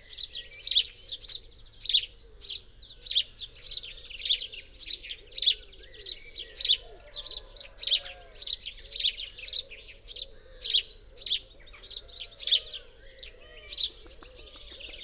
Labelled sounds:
House Sparrow (Passer domesticus)
- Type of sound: call